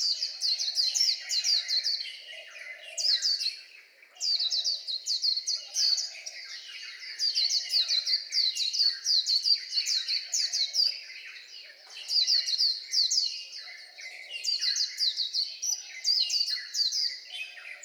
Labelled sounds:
Swinhoe's White-eye (Zosterops simplex)
- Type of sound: dawn song